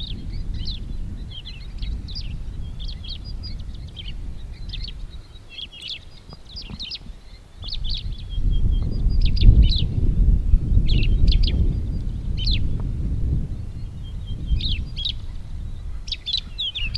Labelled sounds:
Melodious Lark (Mirafra cheniana)